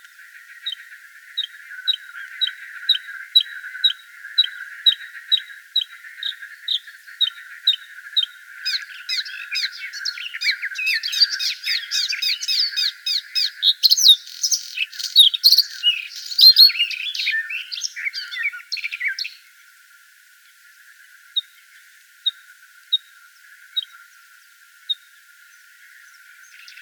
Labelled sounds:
Bluethroat (Luscinia svecica)
- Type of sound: song